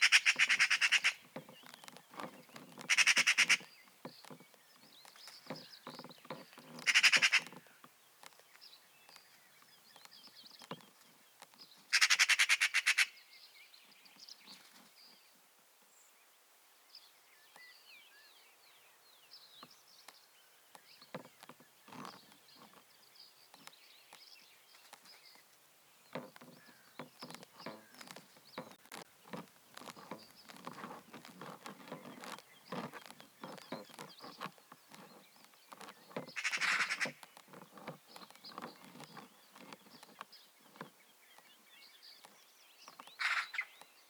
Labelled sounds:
Carrion Crow (Corvus corone)
- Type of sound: call